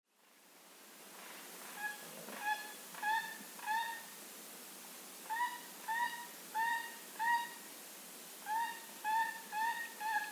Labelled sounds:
Plate-billed Mountain Toucan (Andigena laminirostris)
- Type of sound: alarm call, call
- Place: Bellavista, Pichincha, Ecuador
- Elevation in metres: 2300
- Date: 2013-12-17 12:55